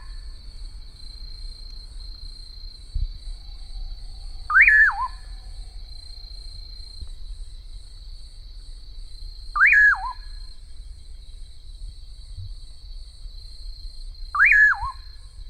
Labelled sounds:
Pauraque (Nyctidromus albicollis)
- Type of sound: song